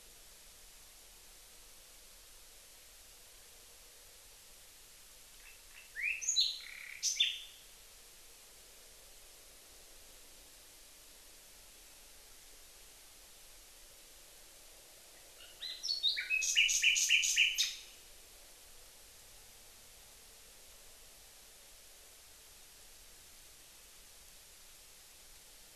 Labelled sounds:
Common Nightingale (Luscinia megarhynchos)
- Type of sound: song